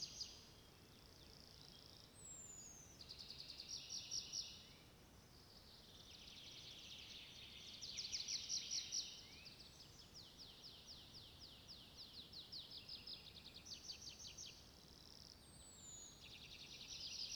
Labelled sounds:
Tree Pipit (Anthus trivialis)
- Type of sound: song